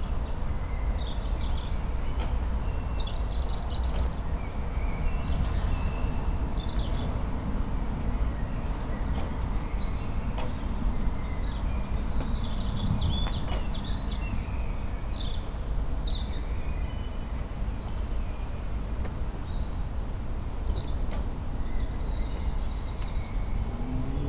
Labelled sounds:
European Robin (Erithacus rubecula)
- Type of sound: song